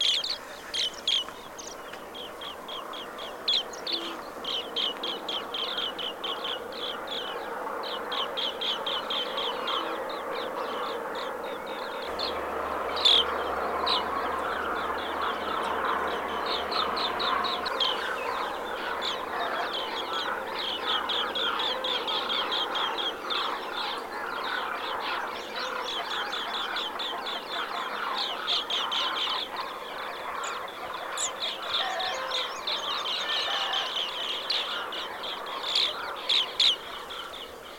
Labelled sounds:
Asian Green Bee-eater (Merops orientalis)
- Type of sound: call
- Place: Rann Riders, India
- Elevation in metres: 30
- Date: 2012-02-25 07:15
- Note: 30 birds flying out of roosting tree in fields behind the resort